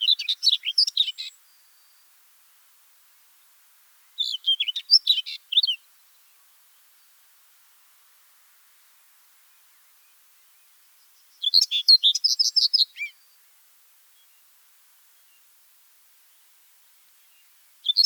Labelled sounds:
Common Whitethroat (Curruca communis)
- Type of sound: song